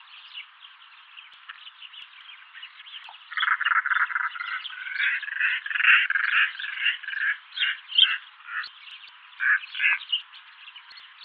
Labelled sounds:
European Roller (Coracias garrulus)
- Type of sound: alarm call
- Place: Tarquinia, Provincia di Viterbo, Lazio, Italy
- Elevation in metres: 20
- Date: 2016-05-26 11:30